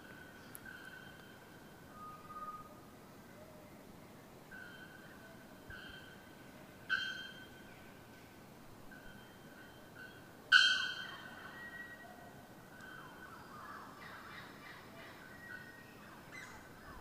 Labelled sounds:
Bare-throated Bellbird (Procnias nudicollis)
- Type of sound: song